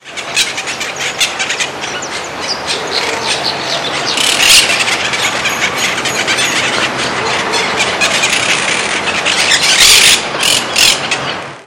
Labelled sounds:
Monk Parakeet (Myiopsitta monachus)
- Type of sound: song
- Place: Mansa beach, Punta del Este, Maldonado, Uruguay
- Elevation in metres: 10
- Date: 2011-12-12 10:00
- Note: Several birds (flock) calls in a urban area